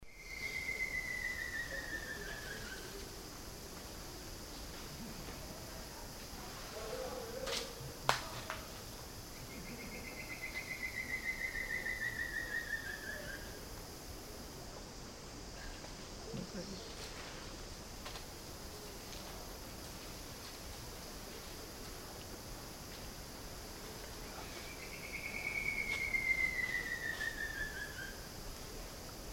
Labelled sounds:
Ivory-billed Woodcreeper (Xiphorhynchus flavigaster)
- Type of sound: song
- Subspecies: eburneirostris
- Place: Punta Sal (PN Jeannette Kawas), Atlantida, Honduras
- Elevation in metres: 10
- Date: 2014-07-26 10:30